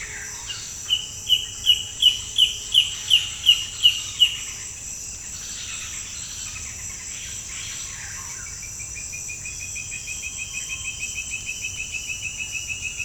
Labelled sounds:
Bamboo Antshrike (Cymbilaimus sanctaemariae)
- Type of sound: song